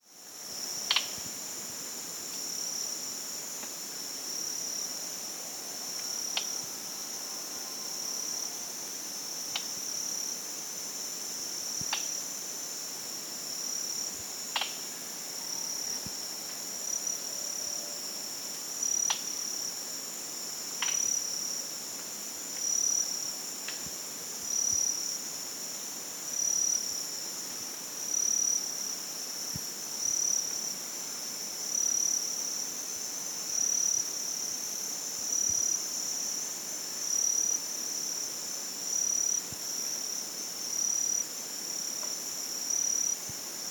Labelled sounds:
Ruddy Foliage-gleaner (Clibanornis rubiginosus)
- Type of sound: call, song
- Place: Porto Alegre camp -- Biological Dynamics of Forest Fragments Project, Brazil
- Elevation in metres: 150
- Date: 2018-07-09 07:18